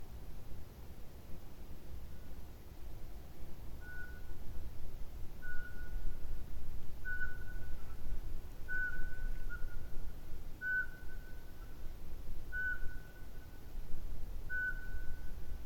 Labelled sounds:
Eurasian Pygmy Owl (Glaucidium passerinum)
- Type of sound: song
- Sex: male
- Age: adult
- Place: Lower Saxony, Germany
- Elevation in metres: 60
- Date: 2021-02-23 18:10
- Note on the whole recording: This male pygmy owl song is supposed to be a reaction to a female soliciting calls which I heard before and which I documented as XC624121